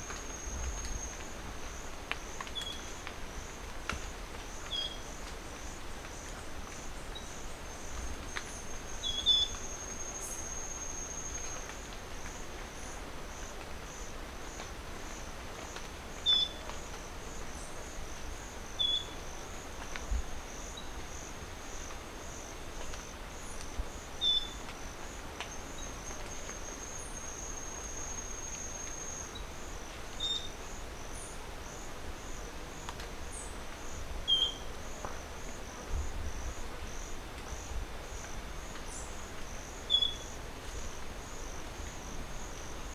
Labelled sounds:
Fiery-capped Manakin (Machaeropterus pyrocephalus)
- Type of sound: call